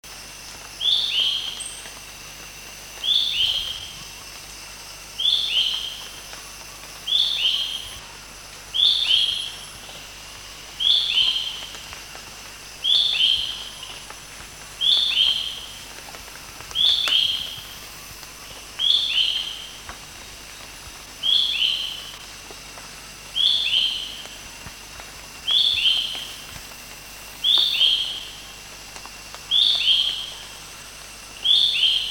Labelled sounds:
Malaysian Hawk-Cuckoo (Hierococcyx fugax)
- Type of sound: song
- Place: Pasoh Forest Reserve, Negeri Sembilan, Malaysia
- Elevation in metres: 90
- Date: 1988-04-13 07:15